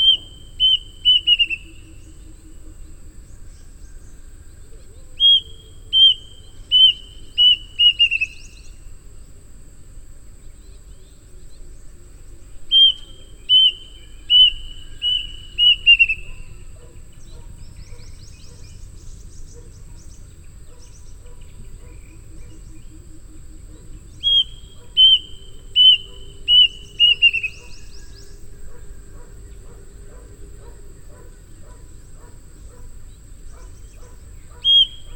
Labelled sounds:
Plaintive Cuckoo (Cacomantis merulinus)
- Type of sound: song